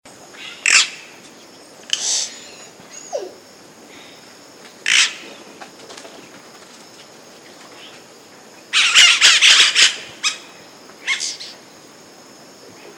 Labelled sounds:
Yellow-rumped Cacique (Cacicus cela)
- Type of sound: call, song
- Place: CEPLAC Una, Una, Bahia, Brazil
- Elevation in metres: 80
- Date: 2008-06-18 14:35
- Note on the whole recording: DCB 618-13, in nest colony